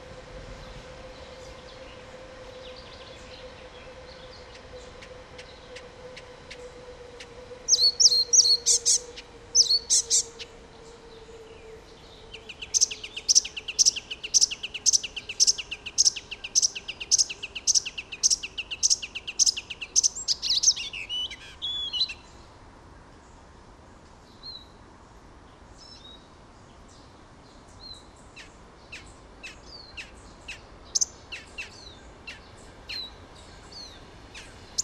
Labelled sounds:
Icterine Warbler (Hippolais icterina)
- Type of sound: song